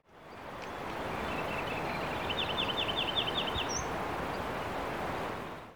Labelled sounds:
Ruby-crowned Kinglet (Corthylio calendula)
- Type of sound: song
- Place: Trujillo Meadows CG, Conejos County, Colorado, United States
- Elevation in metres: 3100
- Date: 2016-06-12 06:13
- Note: In a rich sub alpine forest near the top of a pine